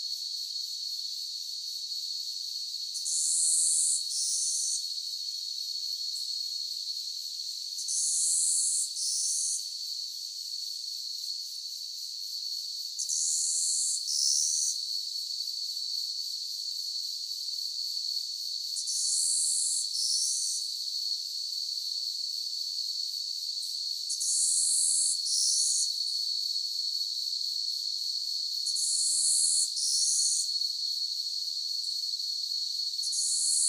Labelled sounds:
Orange-billed Sparrow (Arremon aurantiirostris)
- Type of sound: song